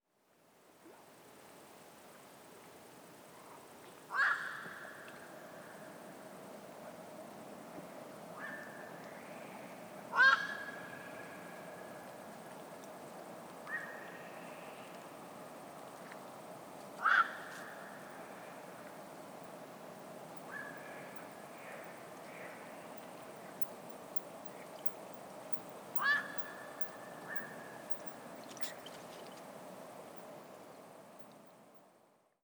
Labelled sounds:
Black-crowned Night Heron (Nycticorax nycticorax)
- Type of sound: flight call
- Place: Gmina Wyry (near Tychy), Powiat mikołowski, śląskie, Poland
- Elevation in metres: 260
- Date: 2023-07-11 22:00